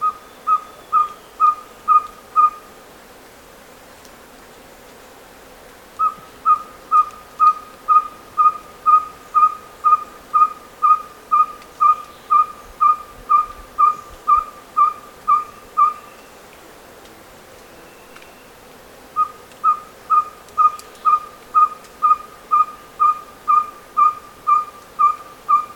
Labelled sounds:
Ferruginous Pygmy Owl (Glaucidium brasilianum)
- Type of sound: song